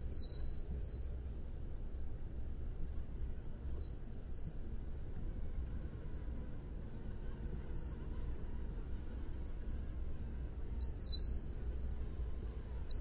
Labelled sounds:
Spot-tailed Nightjar (Hydropsalis maculicaudus)
- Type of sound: song